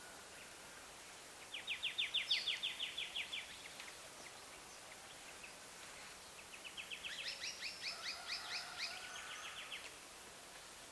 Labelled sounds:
White-shouldered Triller (Lalage sueurii)
- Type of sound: song
- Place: Otan, Semau Island, Indonesia
- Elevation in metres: 10
- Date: 2012-08-12 09:00
- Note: In regenerating tropical dry forest (Village chicken rather than Red Junglefowl in recording!)